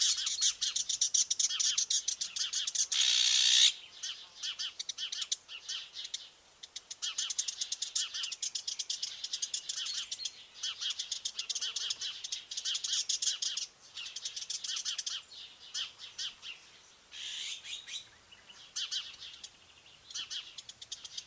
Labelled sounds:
House Sparrow (Passer domesticus)